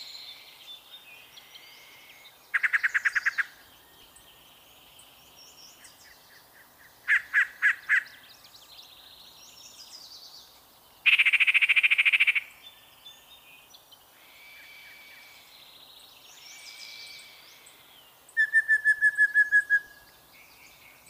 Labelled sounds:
Yellow-breasted Chat (Icteria virens)
- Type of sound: song